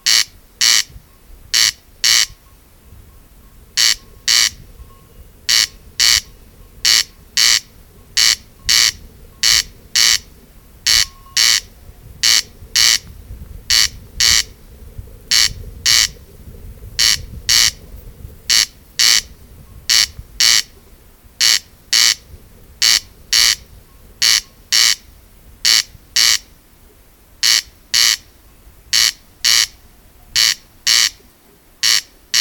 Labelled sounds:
Corn Crake (Crex crex)
- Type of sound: song